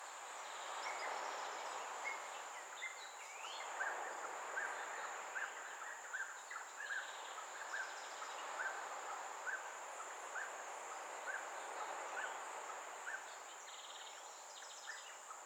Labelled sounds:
Bicolored Wren (Campylorhynchus griseus)
- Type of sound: call
- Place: Santa Marta, Magdalena, Colombia
- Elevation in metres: 10
- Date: 2017-10-01 06:00